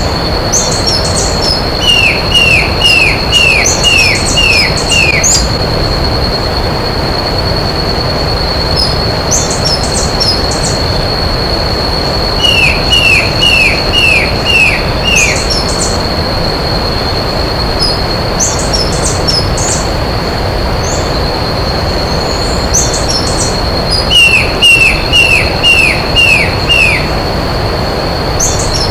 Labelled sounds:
Blue-lored Antbird (Percnostola immaculata)